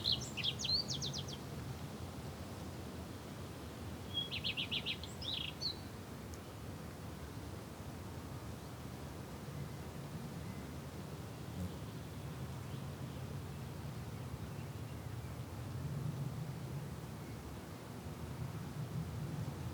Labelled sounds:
Common Redstart (Phoenicurus phoenicurus)
- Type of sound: song